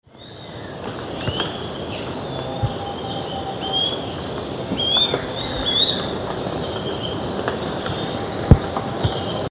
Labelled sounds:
Grey-crowned Flatbill (Tolmomyias poliocephalus)
- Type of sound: song
- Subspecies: poliocephalus
- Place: Morona-Santiago: e-slope Cord. de Cutucú: Uuntsuants, Ecuador
- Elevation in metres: 520
- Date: 2002-02-04 07:30